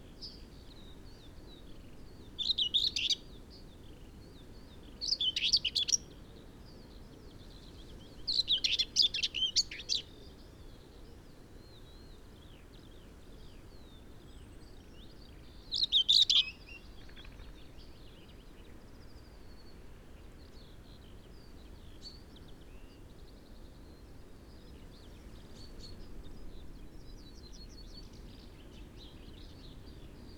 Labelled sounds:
Common Whitethroat (Curruca communis)
- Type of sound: song